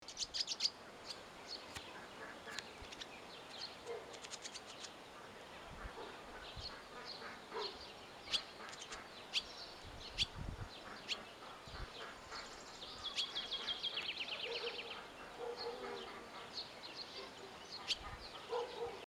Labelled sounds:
Barn Swallow (Hirundo rustica)
- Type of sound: call
- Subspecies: rustica
- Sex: male
- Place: Toky, Pidvolochys'kyi district, Ternopil's'ka oblast, Ukraine
- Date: 2017-05-16 19:18
- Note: the voice of one of the birds that have settled here